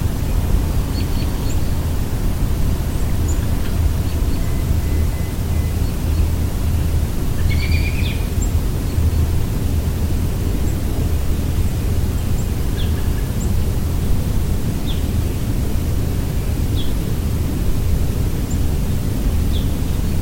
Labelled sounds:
House Sparrow (Passer domesticus)
- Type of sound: call